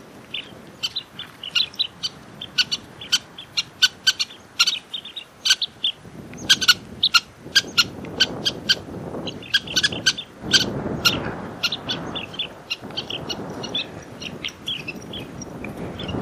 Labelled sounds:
Yellow-billed Tern (Sternula superciliaris)
- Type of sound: alarm call, flight call
- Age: adult
- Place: Mostardas, Rio Grande do Sul, Brazil
- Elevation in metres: 10
- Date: 2021-11-09 18:10